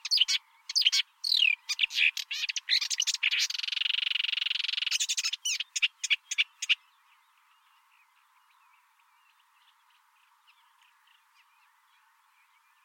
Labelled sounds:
Marsh Warbler (Acrocephalus palustris)
- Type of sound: song